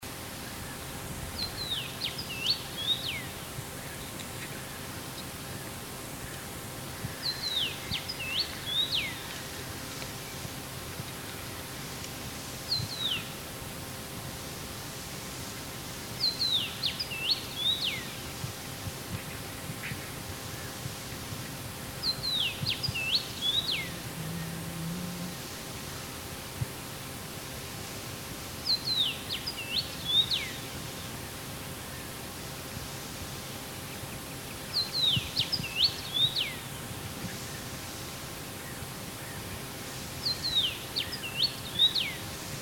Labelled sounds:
Common Rosefinch (Carpodacus erythrinus)
- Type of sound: song
- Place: Akio, Finland
- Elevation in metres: 2
- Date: 1982-06-29